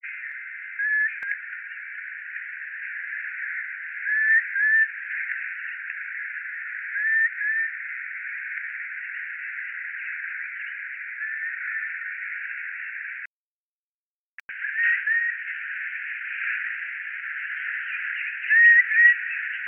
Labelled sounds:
Eurasian Curlew (Numenius arquata)
- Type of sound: flight call
- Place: Momas, Pyrénées-Atlantiques, Aquitaine, France
- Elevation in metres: 150
- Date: 2013-09-04 08:30
- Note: Above the water of a lake . 2 recordings of the same bird which could be Numenius arquata but which does not sound exactly as XC146843. Thank you in advance for your help. Bernard